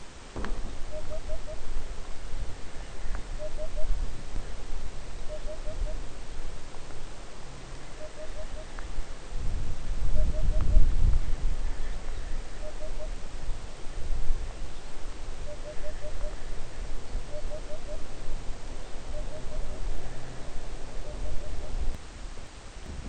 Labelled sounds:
Eurasian Hoopoe (Upupa epops)
- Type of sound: song
- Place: Valle de Lecrín (near Padul), Granada, Andalusia, Spain
- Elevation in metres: 1000
- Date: 2023-03-20 11:30